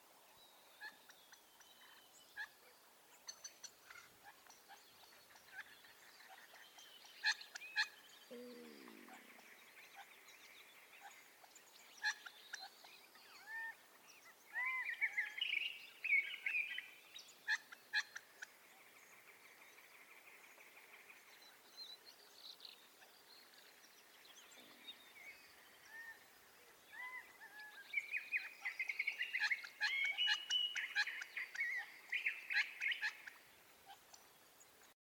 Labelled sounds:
Curve-billed Thrasher (Toxostoma curvirostre)
- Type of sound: song